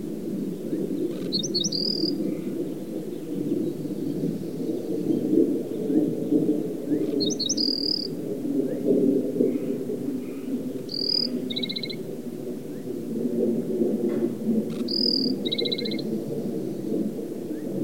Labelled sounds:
Black-throated Sparrow (Amphispiza bilineata)
- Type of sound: song